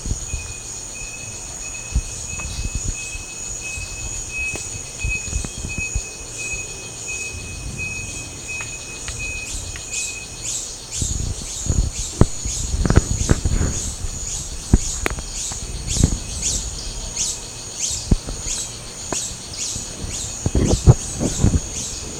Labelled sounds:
Long-billed Hermit (Phaethornis longirostris)
- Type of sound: song